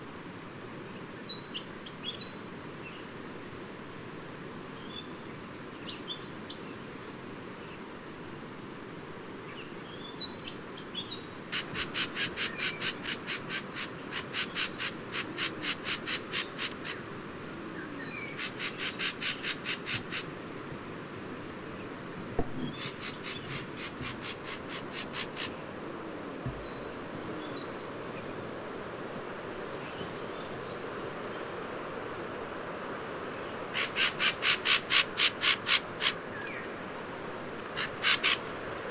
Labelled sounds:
Mangrove Honeyeater (Gavicalis fasciogularis)
- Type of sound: alarm call
- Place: Armstrong Beach, Mackay Regional, Queensland, Australia
- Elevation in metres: 10
- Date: 2000-11-11 06:45
- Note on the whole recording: mangroves; several individuals of this species seen here at about the time of this recording but they were hidden when calling